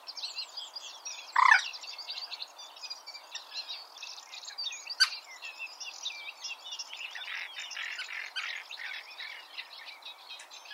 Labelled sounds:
Common Tern (Sterna hirundo)